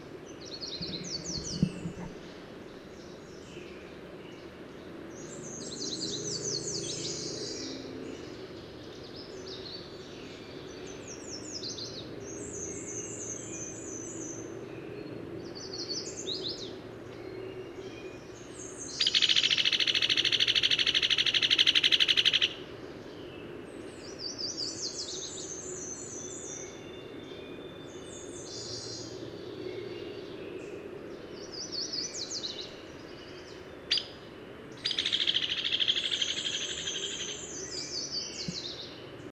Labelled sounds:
Hairy Woodpecker (Leuconotopicus villosus)
- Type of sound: call